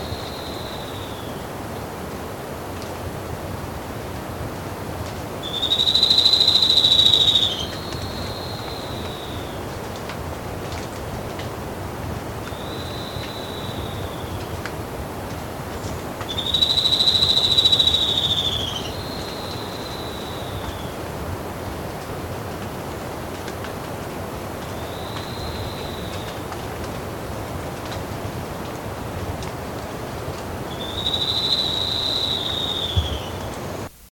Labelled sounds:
Slaty-crowned Antpitta (Grallaricula nana)